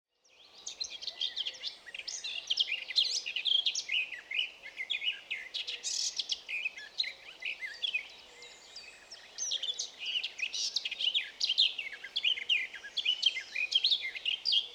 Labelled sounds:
Garden Warbler (Sylvia borin)
- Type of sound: song
- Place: Svalovychi, Lyubeshivs'kyi district, Volyn Oblast, Ukraine
- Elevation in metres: 140
- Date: 2023-05-16 14:50